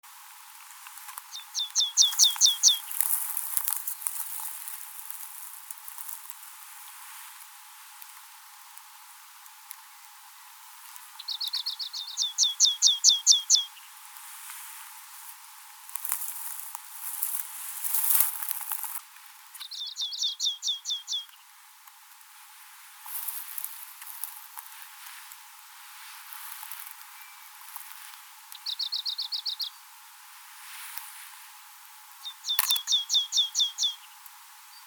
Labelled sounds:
White-capped Bunting (Emberiza stewarti)
- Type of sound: song
- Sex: male
- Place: Zhabagly, Tulkibas, South Kazakhstan, Kazakhstan
- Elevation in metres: 1900
- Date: 2014-05-14 05:00